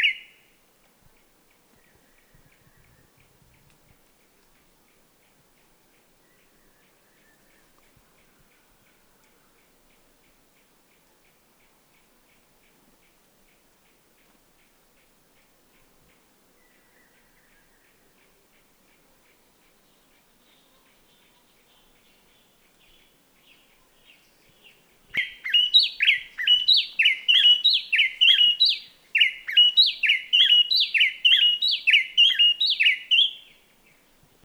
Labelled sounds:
Long-billed Wren (Cantorchilus longirostris)
- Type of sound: canto